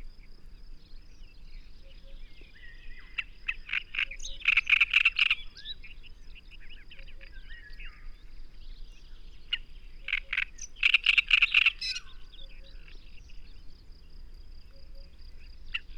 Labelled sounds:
Great Reed Warbler (Acrocephalus arundinaceus)
- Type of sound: song